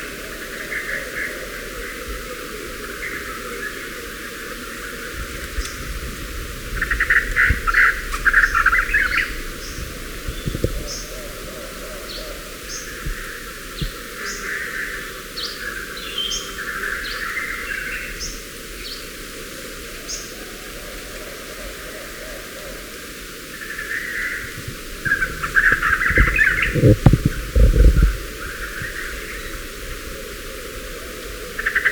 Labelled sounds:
Little Greenbul (Eurillas virens)